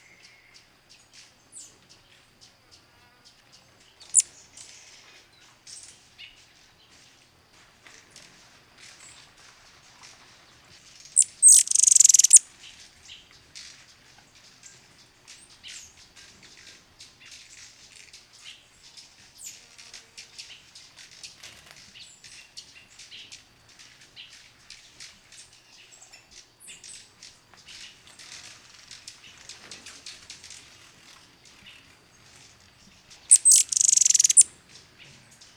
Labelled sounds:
Black-backed Thornbill (Ramphomicron dorsale)
- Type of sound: song